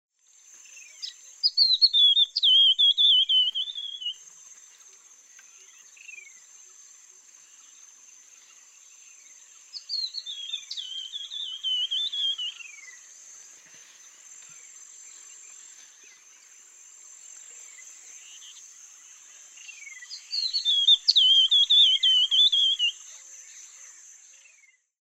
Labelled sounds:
Jerdon's Babbler (Chrysomma altirostre)
- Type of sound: song
- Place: Manas National Park, Assam, India
- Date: 2018-04-09 08:00